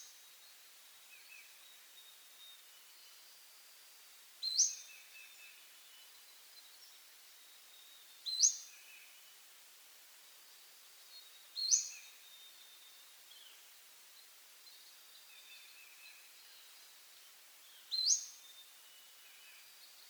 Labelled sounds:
Pacific-slope Flycatcher (Empidonax difficilis)
- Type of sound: male position note